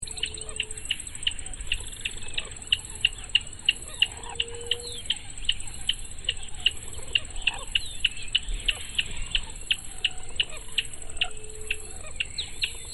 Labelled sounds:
Rufous-sided Crake (Laterallus melanophaius)
- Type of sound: call
- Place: Reserva Ecológica de Guapi Açu (REGUA), RJ, Brazil
- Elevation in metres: 30
- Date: 2011-12-08 07:41
- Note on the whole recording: Same bird as in XC131415. Series of 'chik' notes from a seen (and photographed) bird in the reeds. Filtered below 100 Hz and between about 5-7kHz, for intense insect noise. Signal amplified 10dB. Recorded from the footpaths that encircle the large wetlands on the main reserve grounds